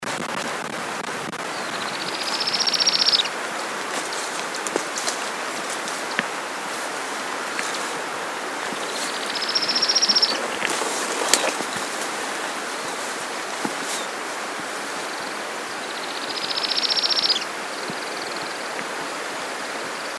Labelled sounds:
Black-throated Thistletail (Asthenes harterti)
- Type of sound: song
- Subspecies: bejaranoi
- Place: Cochabamba: Corani Aqueduct road 1, Bolivia
- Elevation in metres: 2720
- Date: 2023-01-20 07:06